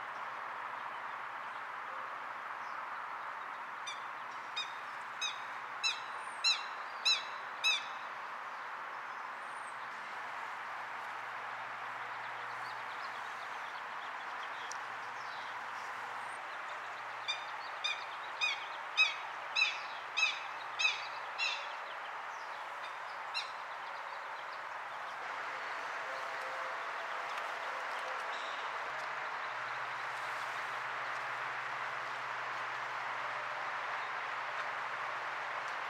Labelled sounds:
Red-shouldered Hawk (Buteo lineatus)
- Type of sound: call
- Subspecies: elegans
- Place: Fallbrook, San Diego County, California, United States
- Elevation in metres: 110
- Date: 2016-02-20 08:00
- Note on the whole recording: Recording edited and spliced for clarity